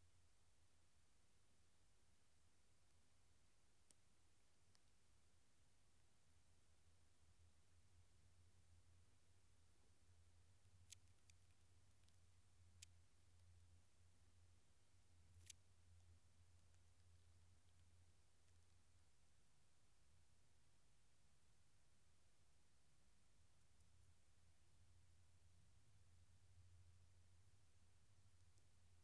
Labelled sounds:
Large Marsh Grasshopper (Stethophyma grossum)